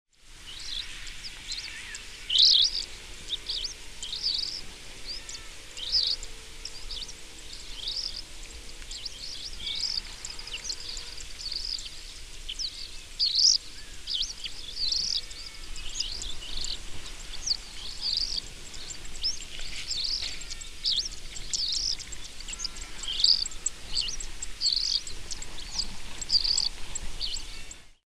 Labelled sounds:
Madagascar Lark (Eremopterix hova)
- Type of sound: song
- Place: Tulear plains, Toliara, Madagascar
- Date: 2012-10-16 10:00